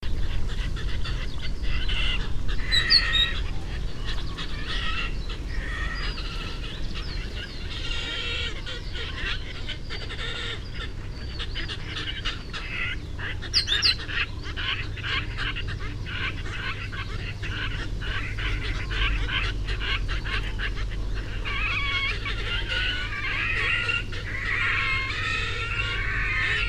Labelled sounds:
Red-necked Grebe (Podiceps grisegena)
- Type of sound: call, duet
- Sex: female, male
- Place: Holmen, Tåkern, Ödeshög Municipality, Östergötlands län, Sweden
- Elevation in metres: 90
- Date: 2021-05-21 11:00